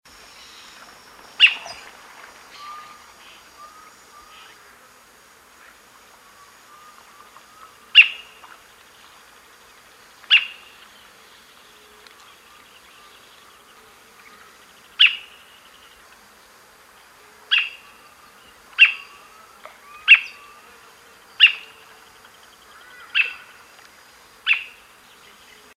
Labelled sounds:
Pale-legged Hornero (Furnarius leucopus)
- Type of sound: call
- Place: Rio Pixaim, Poconé, Mato Grosso, Brazil
- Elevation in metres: 115
- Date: 2004-07-08 15:48